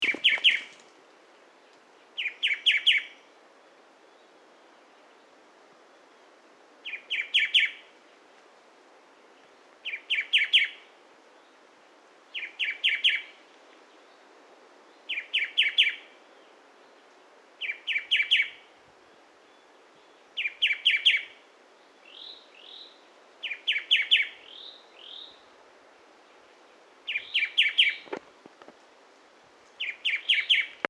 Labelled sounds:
Blyth's Shrike-babbler (Pteruthius aeralatus)
- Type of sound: song
- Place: Bach Ma National Park, Vietnam
- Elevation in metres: 1000
- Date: 2017-02-21 11:00
- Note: calling perched in tree near summit